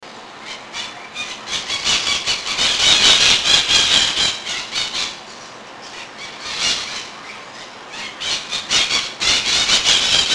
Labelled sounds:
White-eyed Parakeet (Psittacara leucophthalmus)
- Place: Lecheria, Edo. Anzoategui, Venezuela
- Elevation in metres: 0
- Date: 2011-08-22
- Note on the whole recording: recorded in a garden area